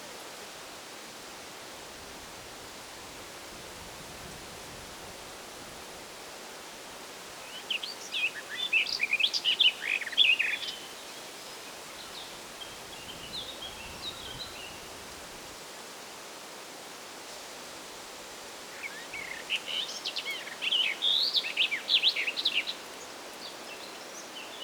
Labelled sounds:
Garden Warbler (Sylvia borin)